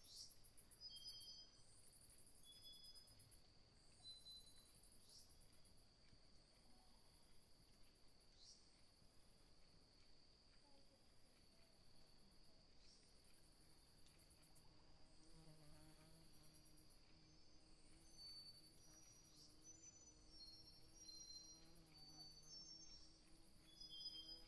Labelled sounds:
Andean Solitaire (Myadestes ralloides)
- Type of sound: song